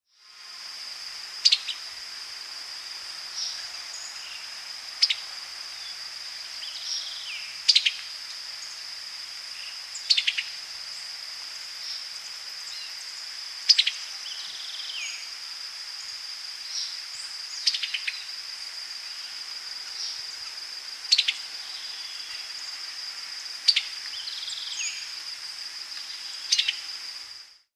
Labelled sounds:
Summer Tanager (Piranga rubra)
- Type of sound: call
- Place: Abra Patricia road, San Martín, Peru
- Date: 2007-12-30 17:15
- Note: ID certainty 100%. (Archiv. tape 523 side A track 239 seq. A)